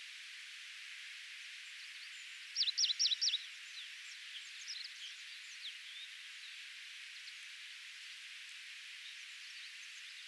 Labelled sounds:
Dusky Warbler (Phylloscopus fuscatus)
- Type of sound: song